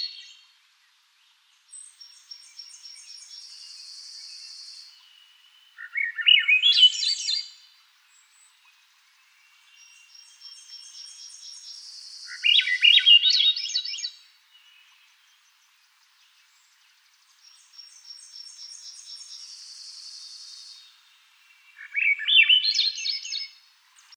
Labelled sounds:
Swainson's Thrush (Catharus ustulatus)
- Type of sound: song